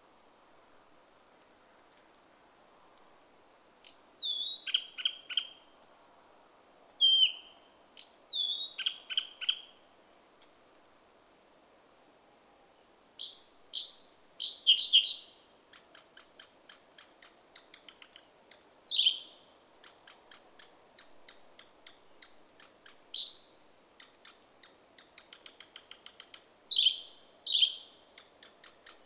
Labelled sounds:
Blyth's Reed Warbler (Acrocephalus dumetorum)